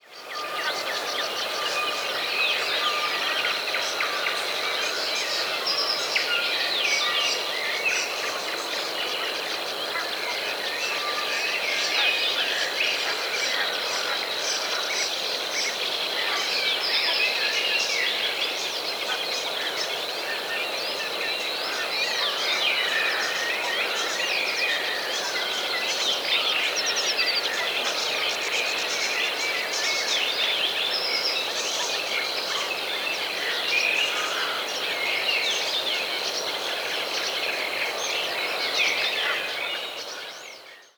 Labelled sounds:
Savi's Warbler (Locustella luscinioides)
- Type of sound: song
- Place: Viikki-Vanhankaupunginlahti, Helsinki, Uusimaa, Finland
- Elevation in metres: 0
- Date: 2022-06-07 04:15
- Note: Singing through morning choir. Same bird as in XC751160